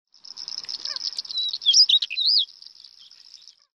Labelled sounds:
African Stonechat (Saxicola torquatus)
- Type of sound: song
- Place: Wakkerstroom area, Kwazulu-Natal, South Africa
- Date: 2014-11-06 11:00